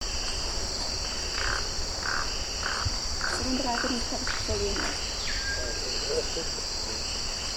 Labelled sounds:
Guianan Toucanet (Selenidera piperivora)
- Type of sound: call
- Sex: male
- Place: Manaus. INPA tower on ZF-2, Brazil
- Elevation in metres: 110
- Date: 2017-11-05 08:00